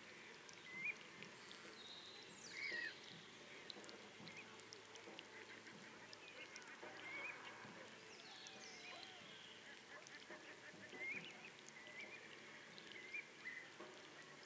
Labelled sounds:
Common Ringed Plover (Charadrius hiaticula)